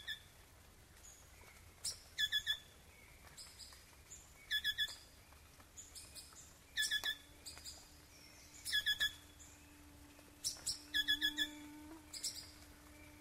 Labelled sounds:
Boa Nova Tapaculo (Scytalopus gonzagai)
- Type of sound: call